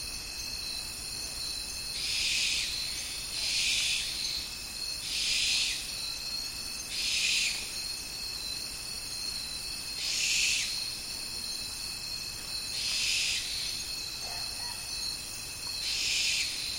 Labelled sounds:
Sulawesi Masked Owl (Tyto rosenbergii)
- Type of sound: call
- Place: Tangkoko Nature Reserve, Sulawesi, Indonesia
- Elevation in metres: 20
- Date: 2015-10-29 19:30